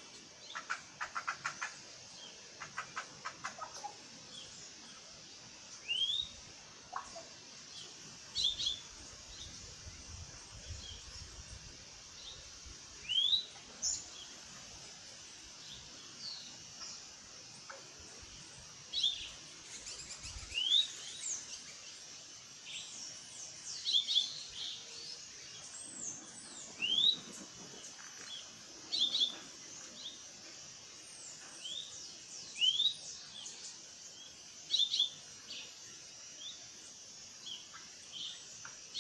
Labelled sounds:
Thick-billed Euphonia (Euphonia laniirostris)